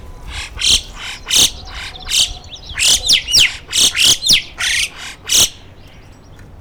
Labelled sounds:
Alpine Chough (Pyrrhocorax graculus)
- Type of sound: call
- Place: Gimillan, Cogne, Valle d'Aosta, Italy
- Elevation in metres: 1787
- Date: 2024-04-05 08:48